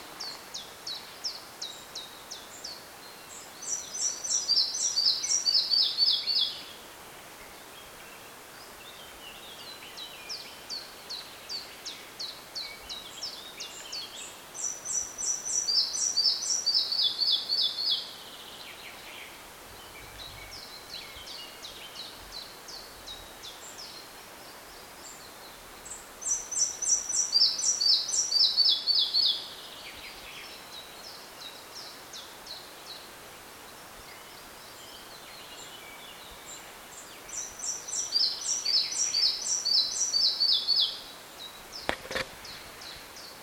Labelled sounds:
Red-breasted Flycatcher (Ficedula parva)
- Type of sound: song